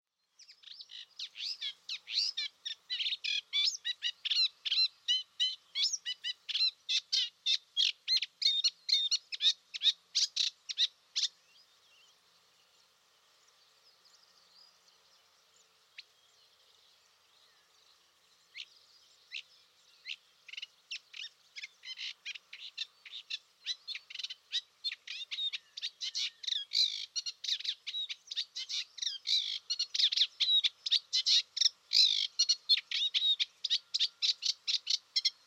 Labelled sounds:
Eurasian Reed Warbler (Acrocephalus scirpaceus)
- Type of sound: song
- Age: adult
- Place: Arrondissement de Saintes (near Chenac-Saint-Seurin-d'Uzet), Charente-Maritime, Nouvelle-Aquitaine, France
- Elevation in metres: 0
- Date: 2023-04-29 11:50